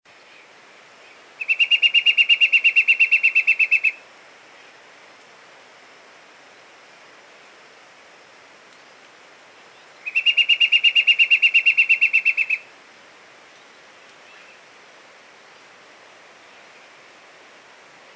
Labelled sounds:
Western Fire-eye (Pyriglena maura)
- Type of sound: alarm call, call, song
- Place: Achira, Samaipata, Santa Cruz, Bolivia
- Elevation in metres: 1570
- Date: 2021-02-18 15:30
- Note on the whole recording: DCB 820-14